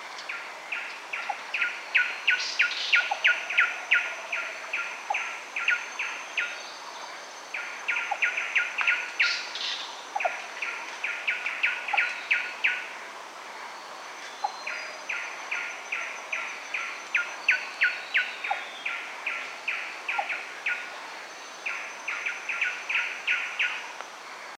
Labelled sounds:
Pin-striped Tit-Babbler (Mixornis gularis)
- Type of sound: song